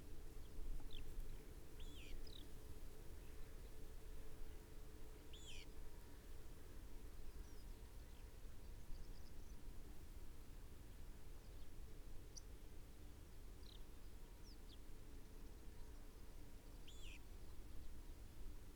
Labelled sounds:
Corn Bunting (Emberiza calandra)
- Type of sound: call